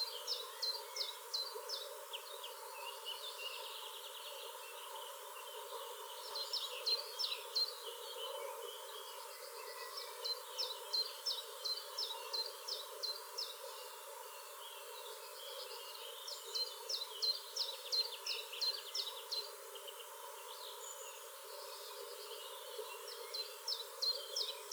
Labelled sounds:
Common Chiffchaff (Phylloscopus collybita)
- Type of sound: song